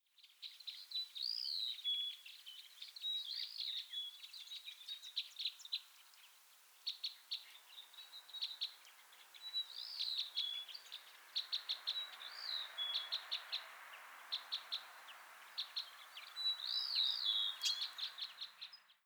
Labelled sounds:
Red Crossbill (Loxia curvirostra)
- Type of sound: song
- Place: Málaga, Málaga, Andalucía, Spain
- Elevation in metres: 900
- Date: 2017-10-13 11:30
- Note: hello while I was recording the sound of a lot of red crossbill's there was another mistery bird singing , its sings at 1.5sec, 3.5sec, 10sec 12.5sec and 17sec maybe a bunting? does anyone have a idea? highpass filter, noisreduction, fader woodland valley, hills, i am not shure where the bird was, i did not see the bird